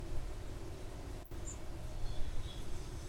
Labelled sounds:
Spotted Flycatcher (Muscicapa striata)
- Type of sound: flight call, nocturnal flight call
- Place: Moeskroen, Henegouwen, Waals Gewest, Belgium
- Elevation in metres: 30
- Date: 2021-09-01 04:47